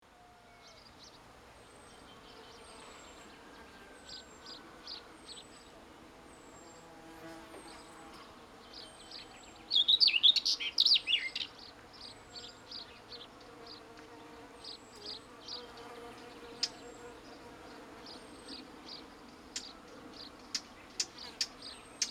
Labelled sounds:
Common Whitethroat (Curruca communis)
- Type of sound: call, song
- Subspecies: communis
- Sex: male
- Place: Toky, Pidvolochys'kyi district, Ternopil's'ka oblast, Ukraine
- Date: 2017-05-06 09:17
- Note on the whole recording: This Whitethroat male stayed in the garden and singing on the same tree where male Song Thrush (from this record XC363646 ) sang before This his songs XC367794 XC367928 XC367929